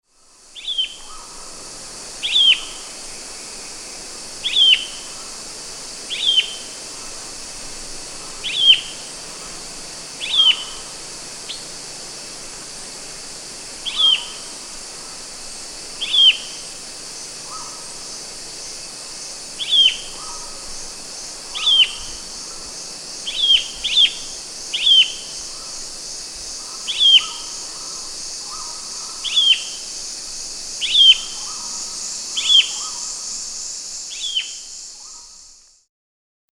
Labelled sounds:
Large Cuckooshrike (Coracina macei)
- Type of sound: song
- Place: Mang Den, Vietnam
- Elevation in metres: 1250